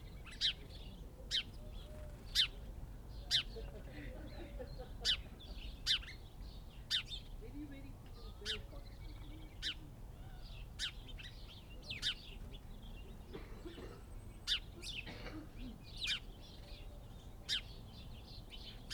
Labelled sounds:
House Sparrow (Passer domesticus)
- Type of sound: call